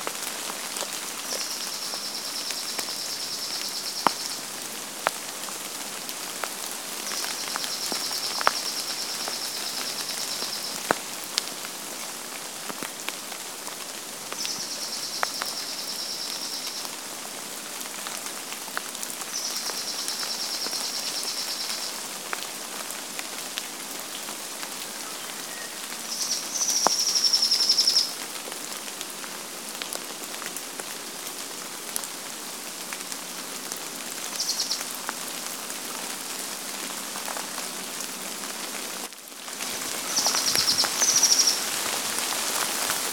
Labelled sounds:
Yellowhead (Mohoua ochrocephala)
- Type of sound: call